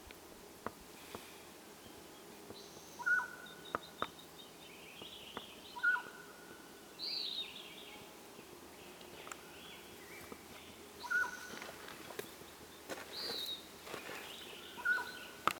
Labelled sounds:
Mountain Quail (Oreortyx pictus)
- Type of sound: call
- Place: San Benito Mountain, San Benito County, California, United States
- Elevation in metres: 1400
- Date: 2016-04-21 09:00